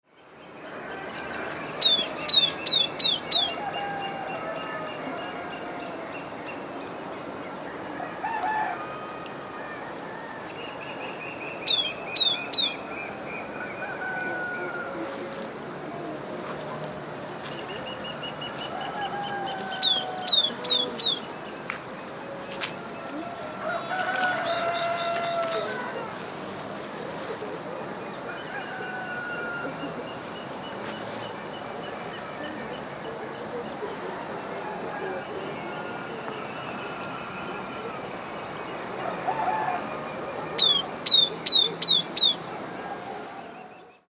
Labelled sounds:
Southern Beardless Tyrannulet (Camptostoma obsoletum)
- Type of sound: song
- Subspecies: sclateri
- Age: adult
- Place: Hoya de Loja, Parque Industrial, Ecuador
- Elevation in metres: 2000
- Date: 2017-09-06 07:00